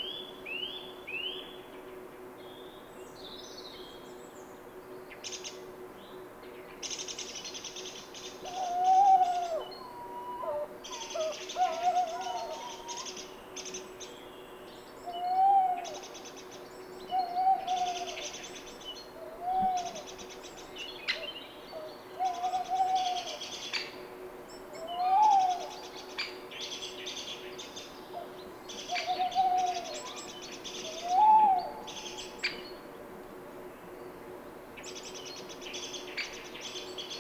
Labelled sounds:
Tawny Owl (Strix aluco)
- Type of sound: call